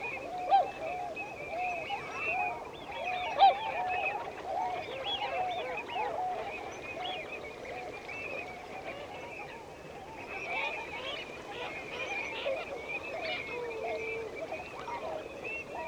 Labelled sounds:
Tundra Swan (Cygnus columbianus)
- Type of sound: call, song
- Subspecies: bewickii
- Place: Arrondissement de Bar-sur-Aube (near Radonvilliers), Aube, Grand Est, France
- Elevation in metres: 140
- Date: 2022-01-01 08:00